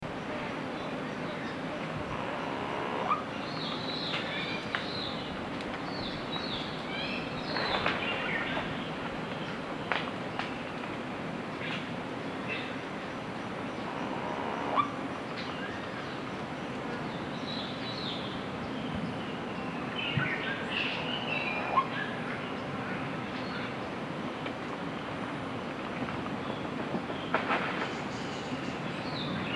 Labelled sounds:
Pemba Green Pigeon (Treron pembaensis)
- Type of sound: call
- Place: Pemba North, Ngezi Forest edge., Tanzania
- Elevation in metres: 40
- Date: 2017-10-19 17:02